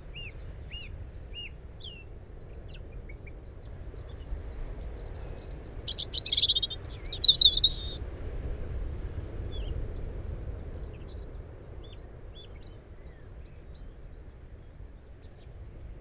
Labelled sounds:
European Robin (Erithacus rubecula)
- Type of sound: song